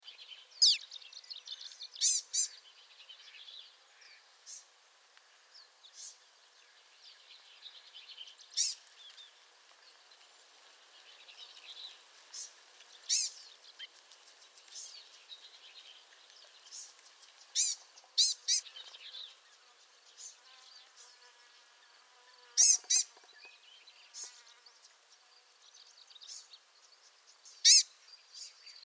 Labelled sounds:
Blue-grey Gnatcatcher (Polioptila caerulea)
- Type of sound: call
- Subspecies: obscura
- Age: adult
- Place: Round Valley, Chiricahua Mountains, Cochise Co., Arizona, United States
- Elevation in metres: 1300
- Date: 2020-07-25 07:48
- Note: calls from a migrant about 4 m up in a Desert Willow; the first note is different from the ones with which I am familiar